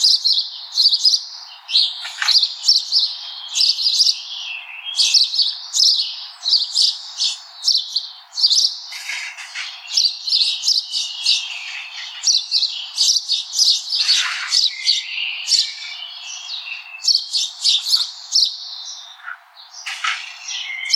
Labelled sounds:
House Sparrow (Passer domesticus)
- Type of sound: call